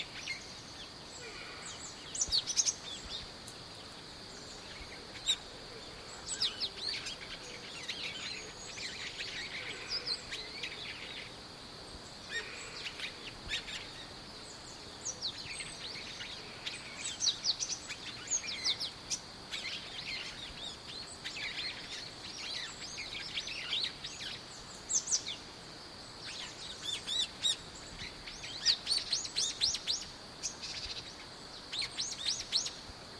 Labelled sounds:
Brown-eared Bulbul (Hypsipetes amaurotis)
- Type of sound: call